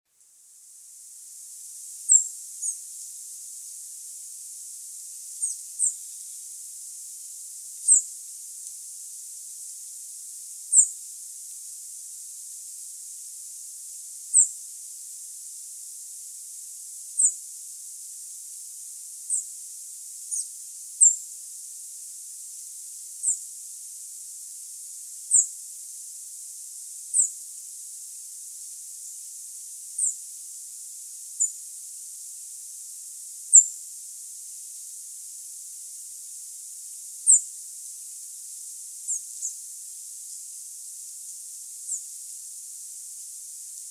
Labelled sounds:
Blue Dacnis (Dacnis cayana)
- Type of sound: song
- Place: Estancia Caparu, Lagunitas, Santa Cruz, Bolivia